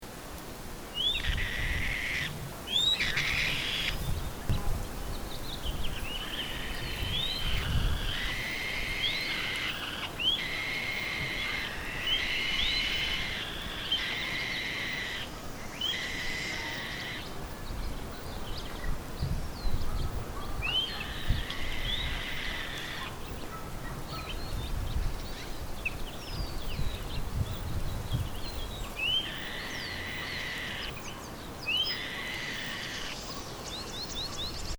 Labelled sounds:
White-tailed Kite (Elanus leucurus)
- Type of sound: call
- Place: Clayton, California, USA, United States
- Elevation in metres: 160
- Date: 2012-05-26
- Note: Juvenile calls, adults nearby